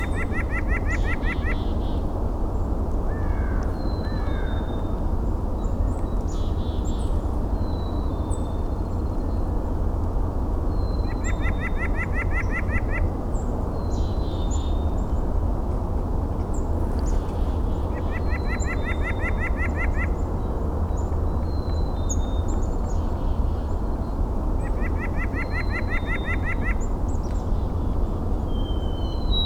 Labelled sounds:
White-breasted Nuthatch (Sitta carolinensis)
- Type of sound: call, song
- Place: Halifax, Halifax Regional Municipality, Nova Scotia, Canada
- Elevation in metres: 60
- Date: 2015-05-09 06:30
- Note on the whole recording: Male of pair of white-breasted nuthatches singing in between foraging (with female nearby)